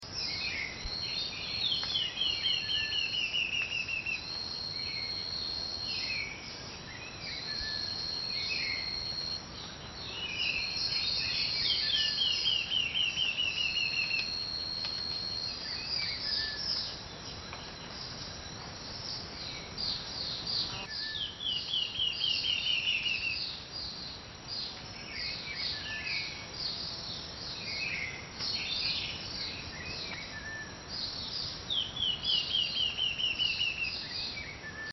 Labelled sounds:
Duida Woodcreeper (Lepidocolaptes duidae)
- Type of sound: song
- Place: San Carlos del Rio Negro, Amazonas, Venezuela
- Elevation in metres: 119
- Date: 1985-04-07